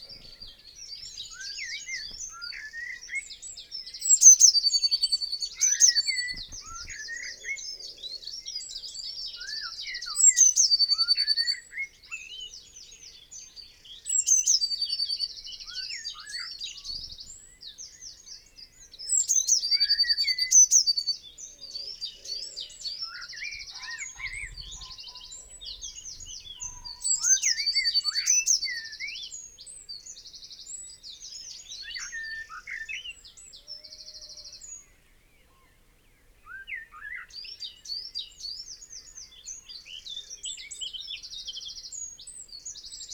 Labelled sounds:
Eurasian Blue Tit (Cyanistes caeruleus)
- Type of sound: call